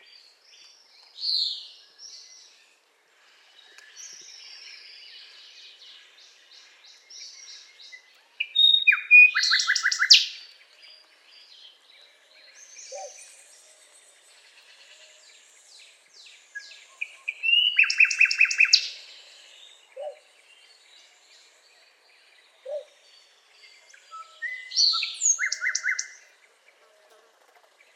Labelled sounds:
Sinaloa Wren (Thryophilus sinaloa)